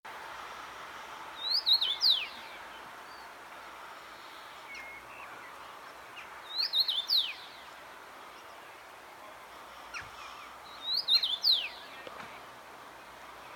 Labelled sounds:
Common Rosefinch (Carpodacus erythrinus)
- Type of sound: song
- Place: Lilla Edet Municipality, Västra Götalands län, Sweden
- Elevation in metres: 10
- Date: 2019-05-20 14:30
- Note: At least one bird, possibly two or three, singing for an hour in company with common linnets (not heard in the recording) in high, dense trees. Recorded with smartphone, some hum removal done